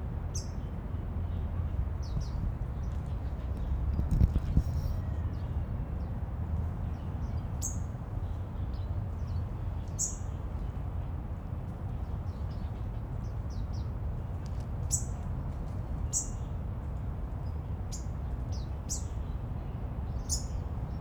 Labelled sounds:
Arctic Warbler (Phylloscopus borealis)
- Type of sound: call